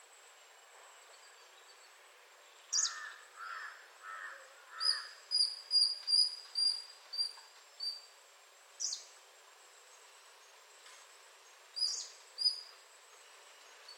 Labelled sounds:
Greenish Warbler (Phylloscopus trochiloides)
- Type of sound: song
- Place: Bommayapalayam, Villupuram, Tamil Nadu, India
- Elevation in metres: 50
- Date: 2016-12-28 18:30
- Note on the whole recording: A little bird at the top of a very hight tree. changing place many times